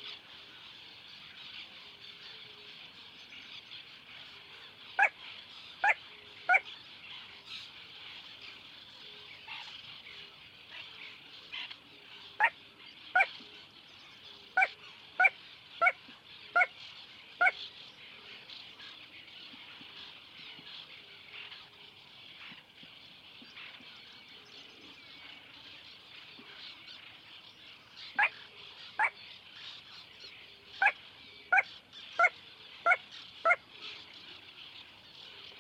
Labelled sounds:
Little Crake (Zapornia parva)
- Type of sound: call